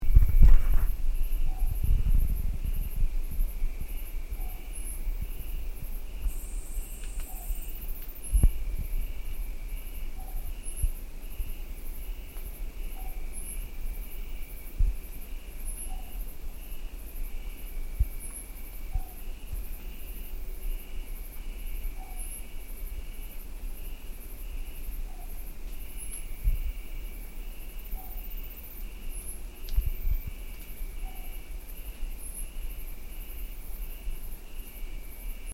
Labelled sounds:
Long-whiskered Owlet (Xenoglaux loweryi)
- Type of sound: song
- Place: ACP Abra Patricia-Alto Nieva, San Martín, Peru
- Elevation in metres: 2300
- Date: 2008-09-12 00:45
- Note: Heard between 00:30 and 1:15 on 12/09, after trying fruitlessly from 19:30 to 22:25 on 10/09, and again from 05:00 - 05-45 and 19:30 - 21:00 on 11/09